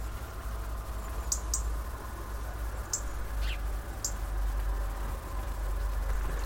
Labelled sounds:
European Robin (Erithacus rubecula)
- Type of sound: call
- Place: Cérilly, Allier, Auvergne-Rhône-Alpes, France
- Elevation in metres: 320
- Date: 2015-01-01 09:00